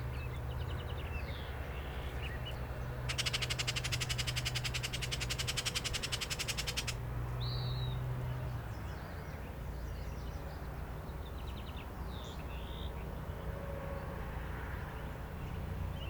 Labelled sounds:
Bullock's Oriole (Icterus bullockii)
- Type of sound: call